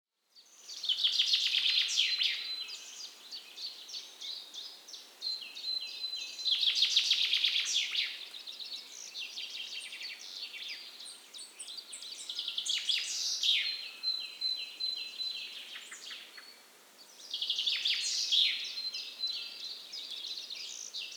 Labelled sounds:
Common Chaffinch (Fringilla coelebs)
- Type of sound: song
- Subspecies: transcaspia
- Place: Darkesh, Maneh Va Samalqan, North Khorasan Province, Iran
- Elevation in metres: 1600
- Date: 2022-04-30 06:05